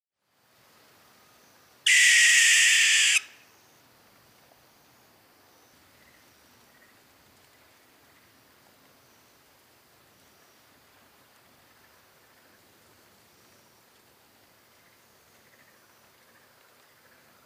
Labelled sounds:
American Barn Owl (Tyto furcata)
- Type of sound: alarm call
- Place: Dixie Way, Scottsmoor area, Brevard County, Florida, United States
- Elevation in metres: 0
- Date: 2018-05-02 05:22